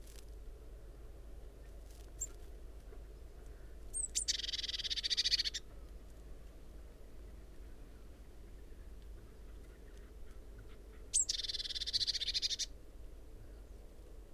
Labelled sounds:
Eurasian Blue Tit (Cyanistes caeruleus)
- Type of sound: call